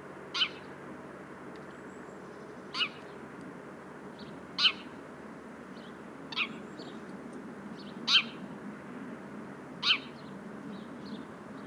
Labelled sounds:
House Sparrow (Passer domesticus)
- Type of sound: call